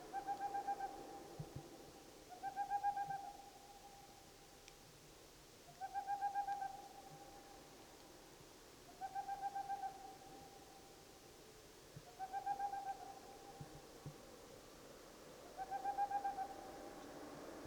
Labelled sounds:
Boreal Owl (Aegolius funereus)
- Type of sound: song